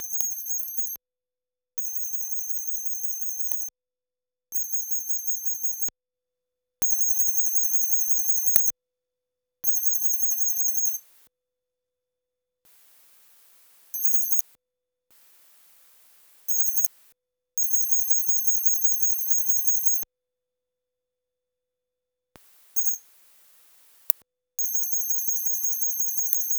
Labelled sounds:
Silver-Bell Cricket (Gryllodinus kerkennensis)
- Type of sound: calling song
- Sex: male
- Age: adult
- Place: Akrotiri Salt marsh, 2001-07-24, Cyprus
- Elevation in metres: 2
- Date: 2001-07-29 22:00
- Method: studio recording
- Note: specimen A, via batdetector 20 kHz, 25°C